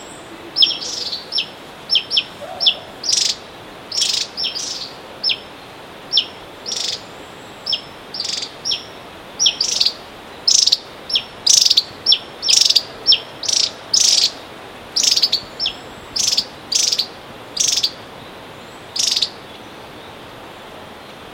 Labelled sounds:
Javan Tesia (Tesia superciliaris)
- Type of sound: call
- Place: Gede Pangrango National Park, West Java Province, Java, Indonesia
- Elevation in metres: 1700
- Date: 2015-04-19 09:00